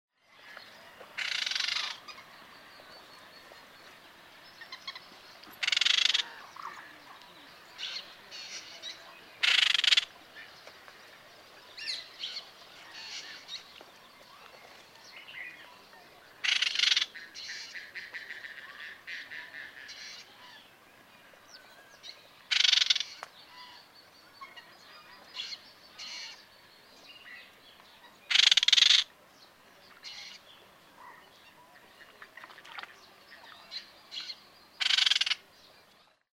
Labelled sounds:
Clamorous Reed Warbler (Acrocephalus stentoreus)
- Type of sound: call
- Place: Keoladeo National Park, Bharatpur, Rajasthan, India
- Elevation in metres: 170
- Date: 2019-02-19 10:30